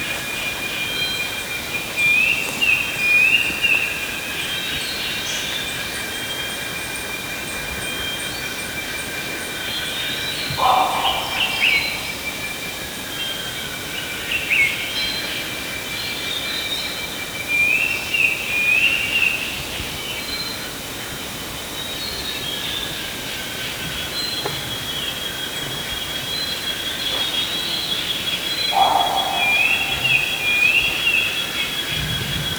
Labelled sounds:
Klaas's Cuckoo (Chrysococcyx klaas)
- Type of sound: song
- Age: adult
- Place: Kakamega Forest Reserve, Kenya
- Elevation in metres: 1600
- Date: 2023-06-05 07:00